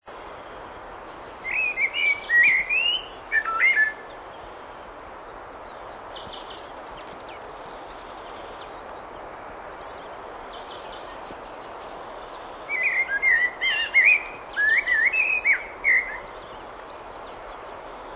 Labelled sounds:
Common Blackbird (Turdus merula)
- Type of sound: song
- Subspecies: mauritanicus
- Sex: male
- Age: adult
- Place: Beni Aouf, Bizerte Nord, Gouvernorat de Bizerte, Tunisia
- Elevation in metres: 20
- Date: 2022-04-03 19:07
- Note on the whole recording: Semi-open coniferous forest just behind sandy beach zone